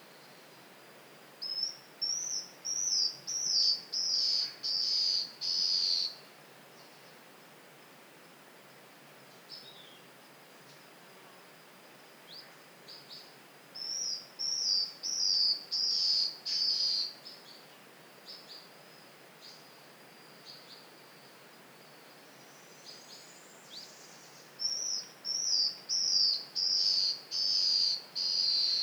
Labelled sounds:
Scaled Antbird (Drymophila squamata)